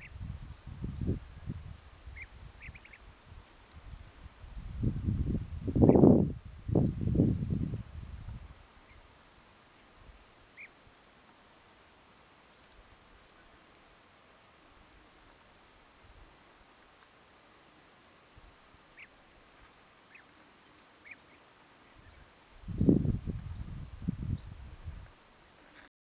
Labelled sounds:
European Bee-eater (Merops apiaster)
- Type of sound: flight call